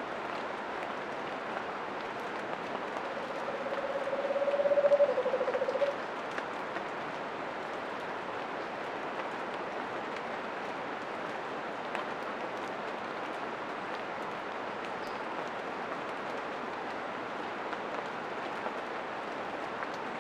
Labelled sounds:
Scaled Antpitta (Grallaria guatimalensis)
- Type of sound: song